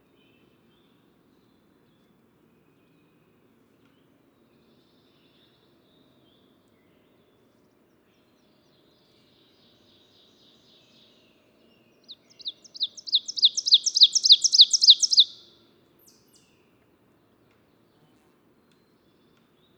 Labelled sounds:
Ovenbird (Seiurus aurocapilla)
- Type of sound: song